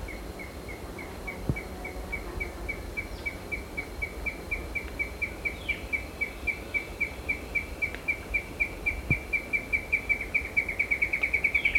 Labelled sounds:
Tyrannine Woodcreeper (Dendrocincla tyrannina)
- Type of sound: song